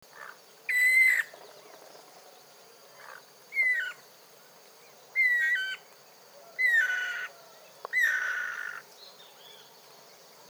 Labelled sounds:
Guira Cuckoo (Guira guira)
- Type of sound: aberrant
- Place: Paulo de Faria, Paulo de Faria, São Paulo, Brazil
- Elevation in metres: 460
- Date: 2021-03-05 07:00